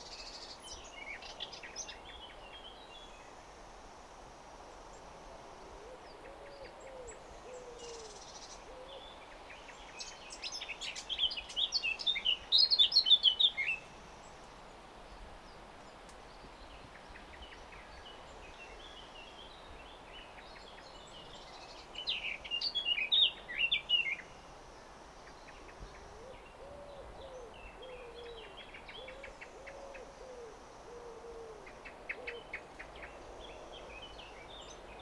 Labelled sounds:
Eurasian Blackcap (Sylvia atricapilla)
- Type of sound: song